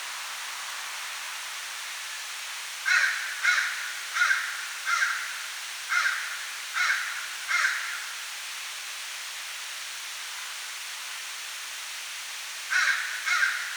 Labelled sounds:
American Crow (Corvus brachyrhynchos)
- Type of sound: call